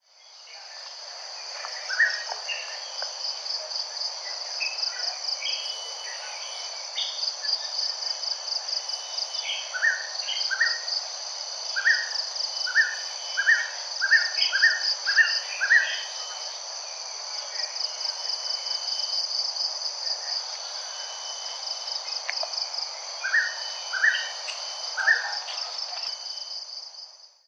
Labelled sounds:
Blue-winged Pitta (Pitta moluccensis)
- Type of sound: call
- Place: Taman Rimba Kiara, Kuala Lumpur, Malaysia
- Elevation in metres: 50
- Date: 2023-03-17 09:30